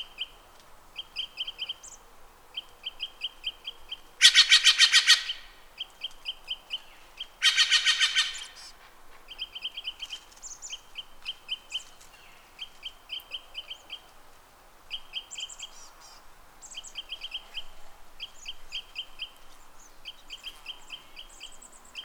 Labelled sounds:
Steller's Jay (Cyanocitta stelleri)
- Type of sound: call